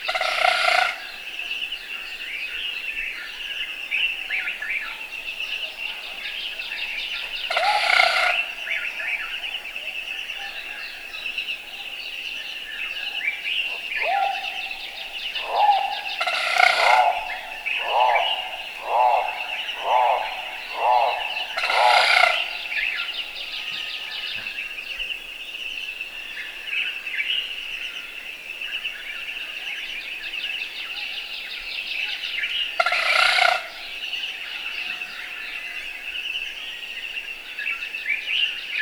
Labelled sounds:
African Broadbill (Smithornis capensis)